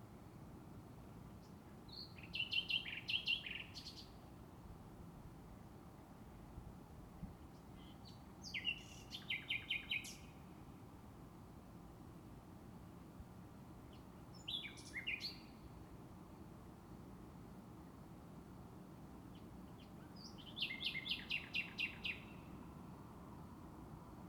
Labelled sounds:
Common Nightingale (Luscinia megarhynchos)
- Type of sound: song